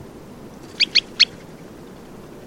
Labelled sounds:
Sanderling (Calidris alba)
- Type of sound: call
- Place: Zackenberg Research Station, Greenland, Denmark
- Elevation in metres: 30
- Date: 2018-07-05 18:00